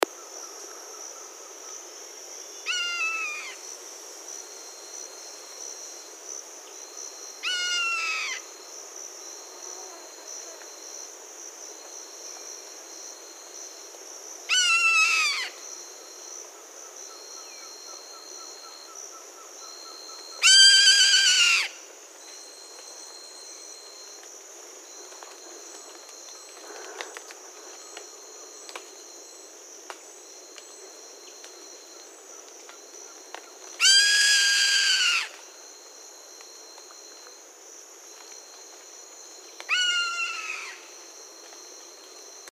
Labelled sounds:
Black Caracara (Daptrius ater)
- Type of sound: call
- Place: Pousada Rio Azul, PA, Brazil
- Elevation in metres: 220
- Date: 2008-05-16 07:56
- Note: A single bird in flight, approaching and then flying away